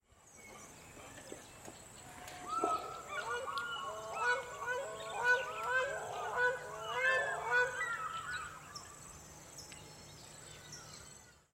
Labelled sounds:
Grey Crowned Crane (Balearica regulorum)
- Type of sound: call
- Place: Karagita, Nakuru County, Kenya
- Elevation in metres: 1900
- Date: 2016-07-13 13:15
- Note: Interaction between pair of birds